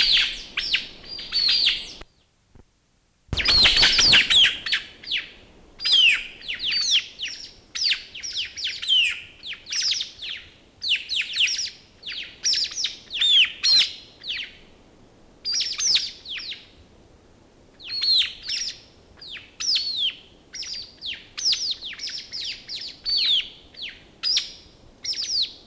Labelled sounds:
White-capped Tanager (Sericossypha albocristata)
- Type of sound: song